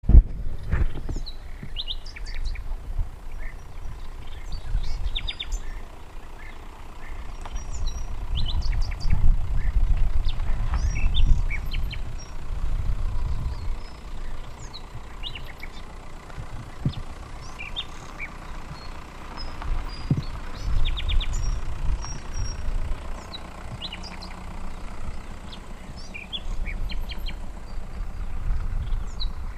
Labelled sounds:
Common Nightingale (Luscinia megarhynchos)
- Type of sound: song
- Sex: male
- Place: lora del río, sevilla, andalucía, Spain
- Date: 2014-04-19